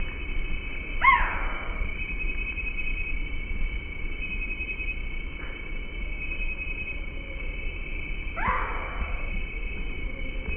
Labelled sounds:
Feline Owlet-nightjar (Aegotheles insignis)
- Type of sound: call
- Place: nr German Camp, Syoubri, Arfak Mountains, Indonesia
- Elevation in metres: 2000
- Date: 2017-09-12 20:00